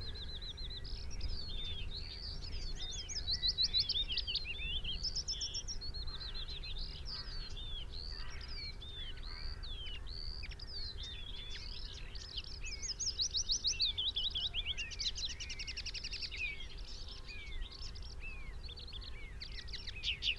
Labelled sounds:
Willow Warbler (Phylloscopus trochilus)
- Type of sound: song